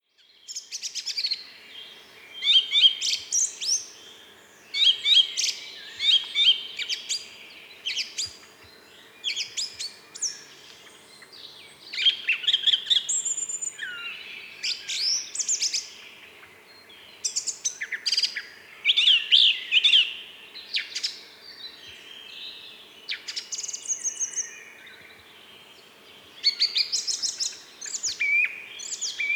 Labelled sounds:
Song Thrush (Turdus philomelos)
- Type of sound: song
- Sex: male
- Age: adult
- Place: Naturpark Stromberg-Heuchelberg, Baden-Württemberg, Germany
- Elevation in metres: 280
- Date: 2020-06-18 21:42
- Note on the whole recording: Hidden in dense young growth in mixed forest. High-pass filter 75 Hz 48 dB, 400 Hz 6 dB